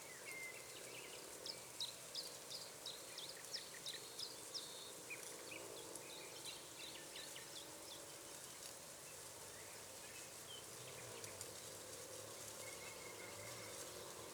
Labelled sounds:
Common Chiffchaff (Phylloscopus collybita)
- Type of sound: song